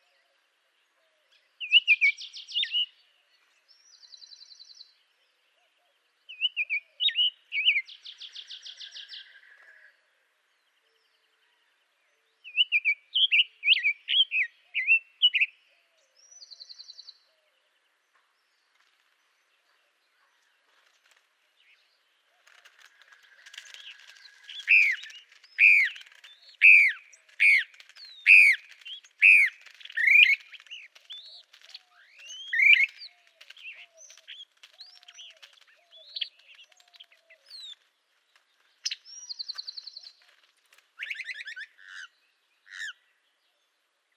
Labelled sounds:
Summer Tanager (Piranga rubra)
- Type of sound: song